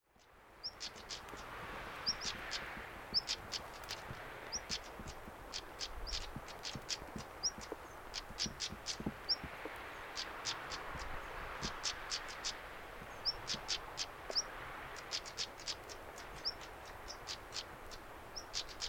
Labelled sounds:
European Stonechat (Saxicola rubicola)
- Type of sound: alarm call, call
- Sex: female, male
- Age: adult
- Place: Melmore Head, Ireland
- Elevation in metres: 10
- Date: 2020-07-08 17:30
- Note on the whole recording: Calls from male and female with at least two recently fledged juveniles from dense sea buckthorn clump